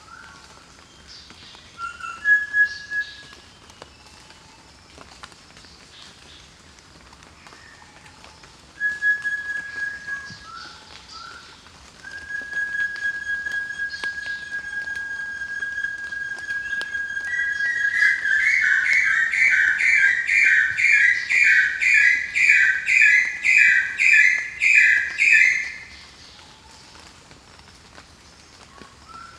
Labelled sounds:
Green-legged Partridge (Tropicoperdix chloropus)
- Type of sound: call, song
- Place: Thma Doun Pov (near Khum Thma Doun Pov), Thma Bang, Koh Kong Province, Cambodia
- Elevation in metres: 110
- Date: 2019-04-09 06:00
- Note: Unattended ~12 hours recording. Ambisonics microphone decoded to binaural